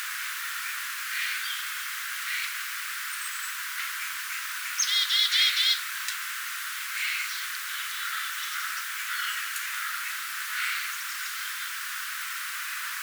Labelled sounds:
Black-capped Chickadee (Poecile atricapillus)
- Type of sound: song
- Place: Dr. R. J. Allan Hogg Rotary Park (near White Rock), Metro Vancouver, British Columbia, Canada
- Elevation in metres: 90
- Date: 2023-08-04 16:00
- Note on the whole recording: Sunny Near Laurel hedge and few tall conifer trees